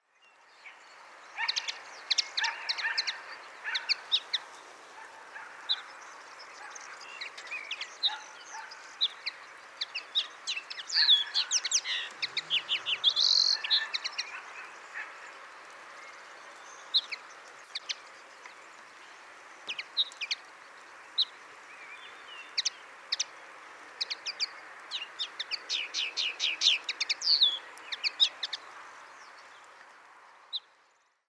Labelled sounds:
Common Linnet (Linaria cannabina)
- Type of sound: call, song
- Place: Arrondissement des Sables-d'Olonne (near La Barre-de-Monts), Vendée, Pays de la Loire, France
- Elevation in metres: 10
- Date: 2021-05-07 15:40